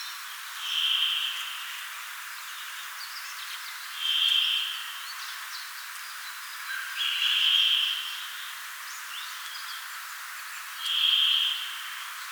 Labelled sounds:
Brambling (Fringilla montifringilla)
- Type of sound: call
- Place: Baikal Ringing Station, Tankhoy, Irkutsk, Russian Federation
- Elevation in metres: 440
- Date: 2018-06-09 09:18